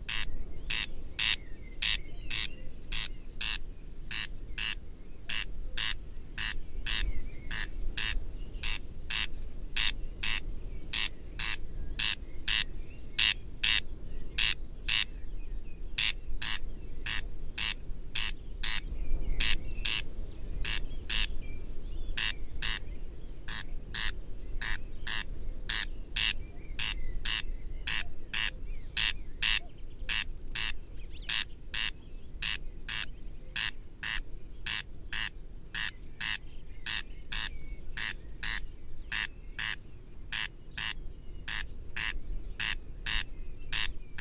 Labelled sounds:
Corn Crake (Crex crex)
- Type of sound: song